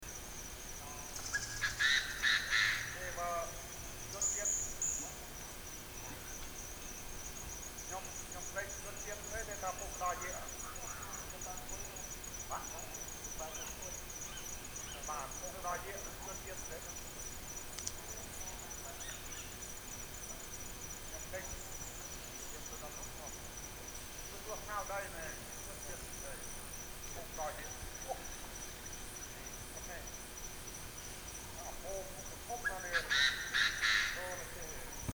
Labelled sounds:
Chinese Francolin (Francolinus pintadeanus)
- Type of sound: song
- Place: Andong Bor Community Forest, Oddar Meanchey Province, Cambodia
- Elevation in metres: 65
- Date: 2010-11-08 18:45